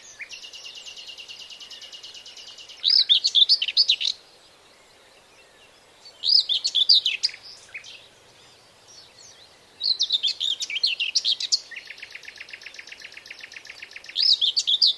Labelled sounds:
Common Whitethroat (Curruca communis)
- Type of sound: Song